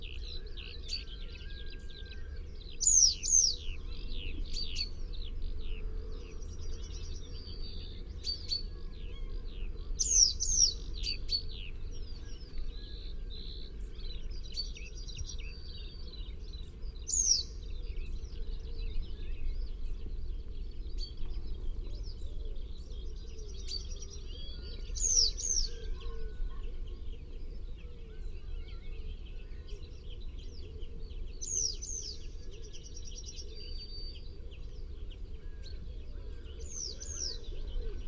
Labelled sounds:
Western Yellow Wagtail (Motacilla flava)
- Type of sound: call
- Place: Ryedale District (near Helperthorpe), North Yorkshire, England, United Kingdom
- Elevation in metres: 80
- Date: 2007-05-24 06:00